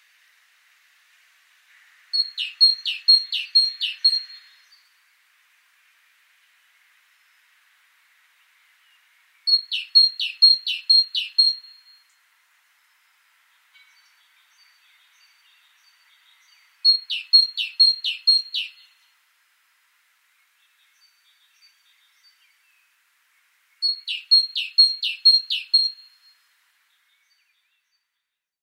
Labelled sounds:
Great Tit (Parus major)
- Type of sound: song